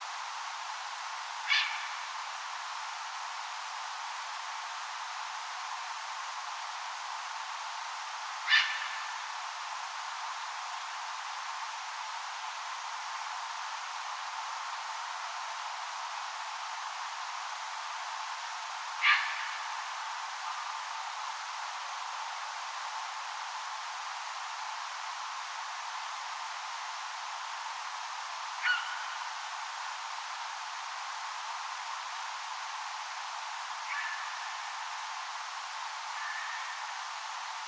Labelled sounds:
Grey Heron (Ardea cinerea)
- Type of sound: call, flight call
- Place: Augsburg, Siebentischwald, Siebenbrunner Quellflur, Germany
- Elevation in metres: 500
- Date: 2012-11-27 01:00
- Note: in mixed forest -- sound was trapped habi: 'wachol.dro.heide'